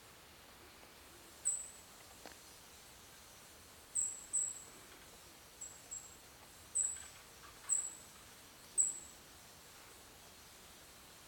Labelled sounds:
Snowy-browed Flycatcher (Ficedula hyperythra)
- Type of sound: call